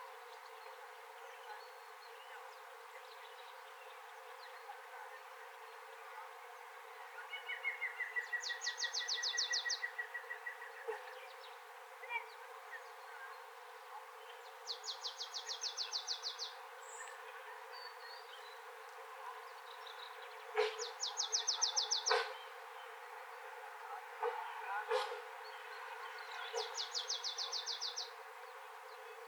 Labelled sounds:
Marsh Tit (Poecile palustris)
- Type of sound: song